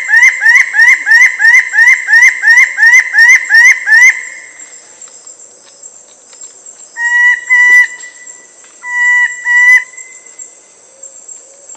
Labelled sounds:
Lesser Bird-of-paradise (Paradisaea minor)
- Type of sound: display